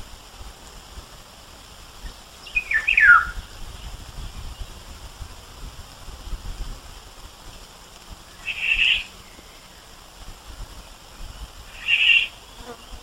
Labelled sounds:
Eurasian Golden Oriole (Oriolus oriolus)
- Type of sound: song